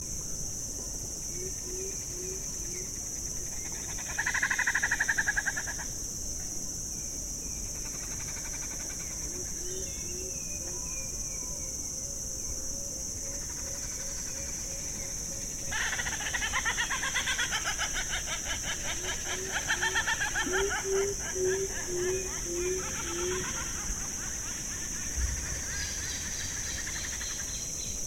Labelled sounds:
Piping Hornbill (Bycanistes fistulator)
- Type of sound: call
- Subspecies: fistulator
- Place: Grand Béréby, Ivory Coast
- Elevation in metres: 10
- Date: 2015-03-01 08:00